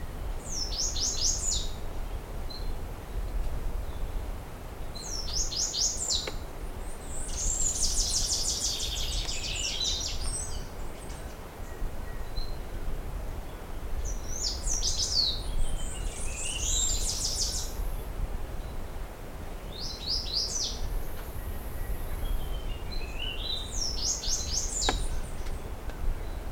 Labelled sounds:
Dusky-headed Brushfinch (Atlapetes fuscoolivaceus)